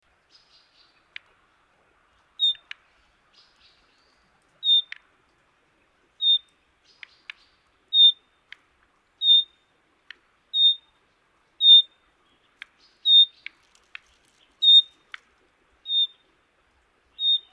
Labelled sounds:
Common Nightingale (Luscinia megarhynchos)
- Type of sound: song
- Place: Awash National Park, Ethiopia
- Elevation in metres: 1000
- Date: 2014-12-24 06:40